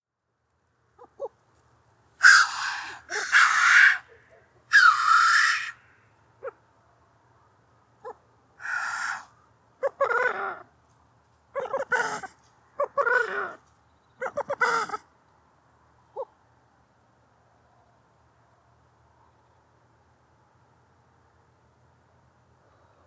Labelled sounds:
Black Grouse (Lyrurus tetrix)
- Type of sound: song
- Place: Kåddis, Umeå, Västerbottens län, Sweden
- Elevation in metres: 60
- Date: 2022-11-01 07:30